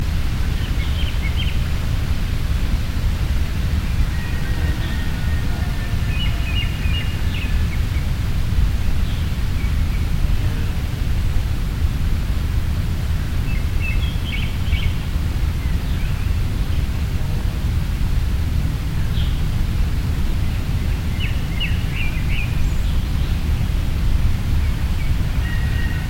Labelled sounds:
Japanese Thrush (Turdus cardis)
- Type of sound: song
- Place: Hunan province Yueyang Dong Ting Lake, China
- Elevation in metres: 30
- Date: 2010-06-11